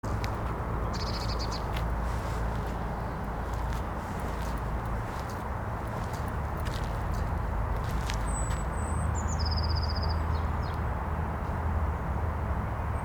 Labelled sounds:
Eurasian Blue Tit (Cyanistes caeruleus)
- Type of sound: call, song
- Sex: male
- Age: adult
- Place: Botanicheskiy sad (near Cheboksary), Gorod Cheboksary, Chuvashia Republic, Russian Federation
- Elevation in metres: 180
- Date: 2020-03-28 11:30